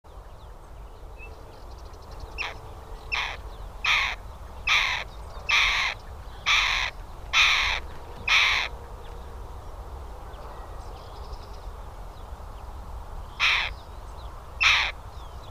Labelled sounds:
Black-winged Kite (Elanus caeruleus)
- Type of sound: call, flight call
- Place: espartinas, sevilla, andalucía, Spain
- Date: 2017-02-26